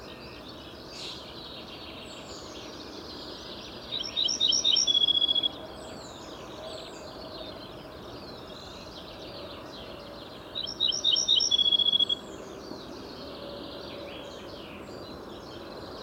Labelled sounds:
Ortolan Bunting (Emberiza hortulana)
- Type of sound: song